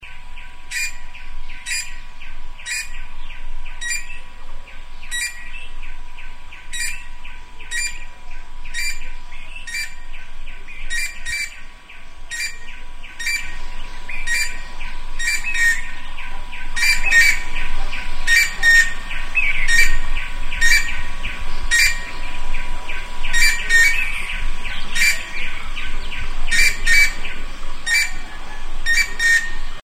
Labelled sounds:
Chestnut-winged Cuckoo (Clamator coromandus)
- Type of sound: song
- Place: Tea estate near Kaziranga National Park, India
- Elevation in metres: 100
- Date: 2011-04-14 06:00